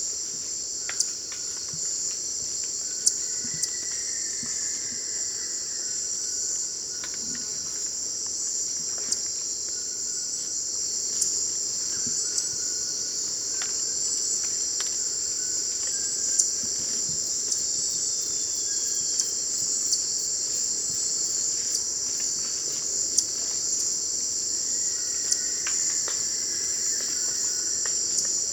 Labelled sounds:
Black-eared Fairy (Heliothryx auritus)
- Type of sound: flight call
- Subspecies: phainolaemus
- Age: adult
- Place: Itaituba, Pará, Brazil
- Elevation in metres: 40
- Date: 2023-06-18 17:30